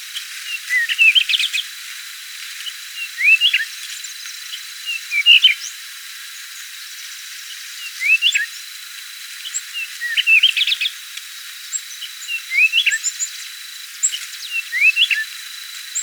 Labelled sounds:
Cape Robin-Chat (Cossypha caffra)
- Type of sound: song